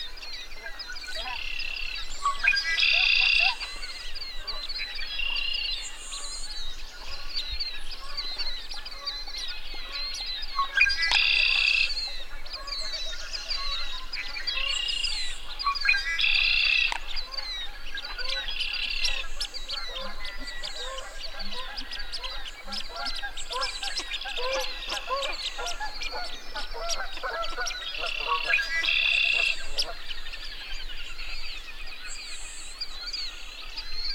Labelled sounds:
Blåvingeand (Anas discors)
- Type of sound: call